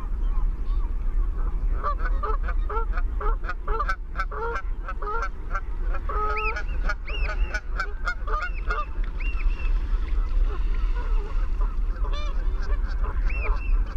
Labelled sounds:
Canada Goose (Branta canadensis)
- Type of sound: call